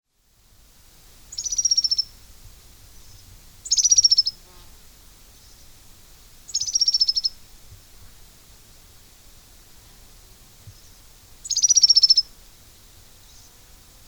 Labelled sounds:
European Serin (Serinus serinus)
- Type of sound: call, song, "song-call"
- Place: Sierra de las Nieves (near Tolox), Málaga, Andalusia, Spain
- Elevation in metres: 700
- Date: 2006-04-22 15:30